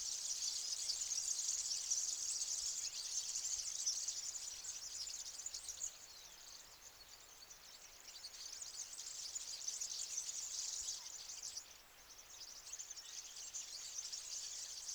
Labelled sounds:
European Serin (Serinus serinus)
- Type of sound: song